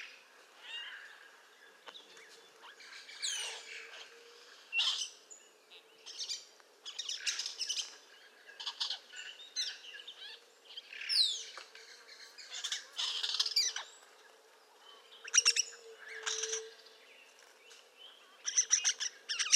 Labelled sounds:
Mexican Cacique (Cassiculus melanicterus)
- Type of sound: call